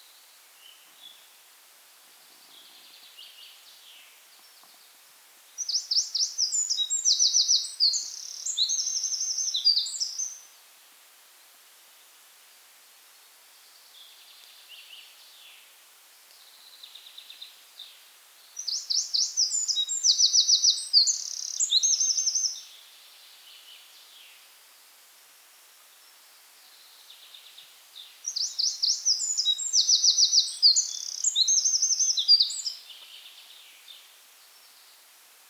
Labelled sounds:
Eurasian Wren (Troglodytes troglodytes)
- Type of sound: song